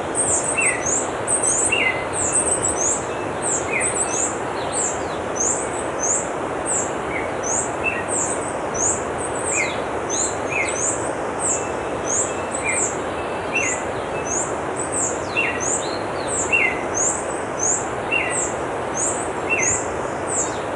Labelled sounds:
Black-capped Hemispingus (Kleinothraupis atropileus)
- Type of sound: dawn song